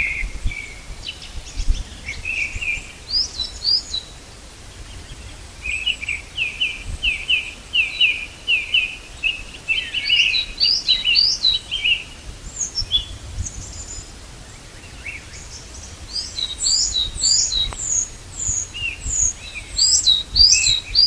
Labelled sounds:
Coal Tit (Periparus ater)
- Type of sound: song